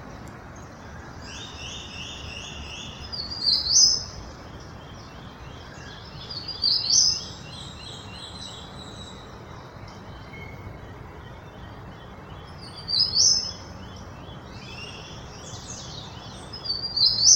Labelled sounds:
Isthmian Wren (Cantorchilus elutus)
- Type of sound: song